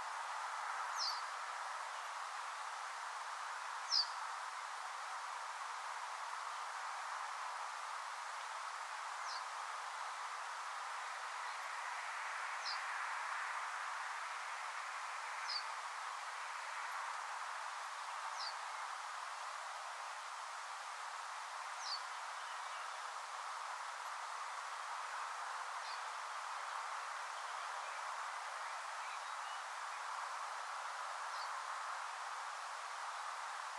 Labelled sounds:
Common Reed Bunting (Emberiza schoeniclus)